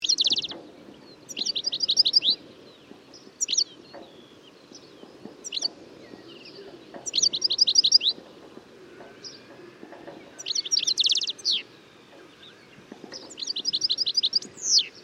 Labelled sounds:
European Goldfinch (Carduelis carduelis)
- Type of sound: song
- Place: Bialowieza, Poland
- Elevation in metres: 160
- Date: 2012-05-16